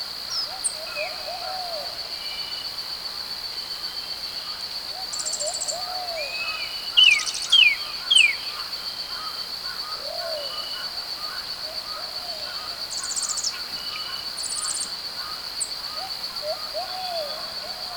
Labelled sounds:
Yellow-faced Grassquit (Tiaris olivaceus)
- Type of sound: song